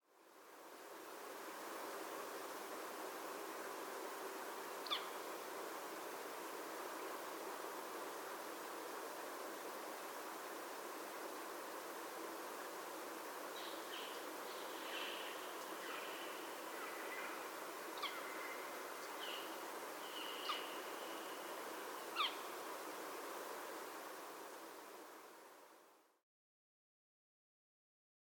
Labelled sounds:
Boreal Owl (Aegolius funereus)
- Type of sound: call, flight call, nocturnal flight call
- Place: Hällögern; Västerbotten, Sweden
- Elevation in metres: 10
- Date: 2021-09-28 00:30